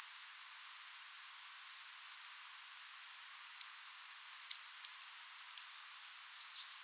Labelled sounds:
Grey Wagtail (Motacilla cinerea)
- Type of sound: song
- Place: Rechka Mishiha village at Baikal Ringing Station, Tankhoy, Irkutsk, Russian Federation
- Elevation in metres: 461
- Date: 2018-05-26 06:21
- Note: Volume increase and high pass using Audacity. Feeding while walking